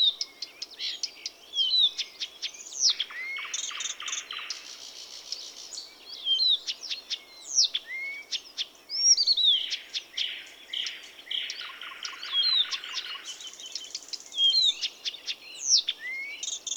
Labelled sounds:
Blyth's Reed Warbler (Acrocephalus dumetorum)